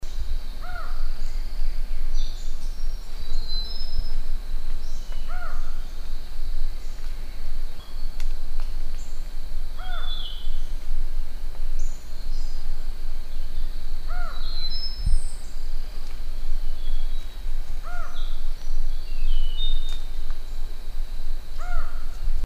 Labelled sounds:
Spot-tailed Sparrowhawk (Accipiter trinotatus)
- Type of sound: single note calls
- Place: Sulawesi; Lore Lindu NP, above Anaso, Indonesia
- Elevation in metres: 1900
- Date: 2011-08-10 07:00